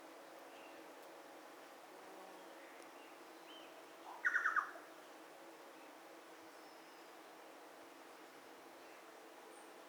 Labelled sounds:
Chucao Tapaculo (Scelorchilus rubecula)
- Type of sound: call, song
- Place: Hualaihué, Palena, Los Lagos, Chile
- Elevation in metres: 20
- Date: 2017-11-26 10:30